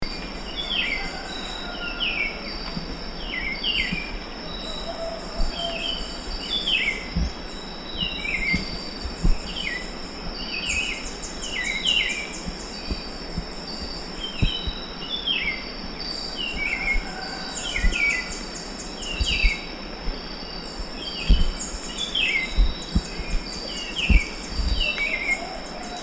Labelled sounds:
Buff-throated Saltator (Saltator maximus)
- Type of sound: song
- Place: Porto Seguro, Bahia, Brazil
- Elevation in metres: 80
- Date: 2012-10-17 06:30
- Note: filtrated insects - FNJV 29855 - Casa da Floresta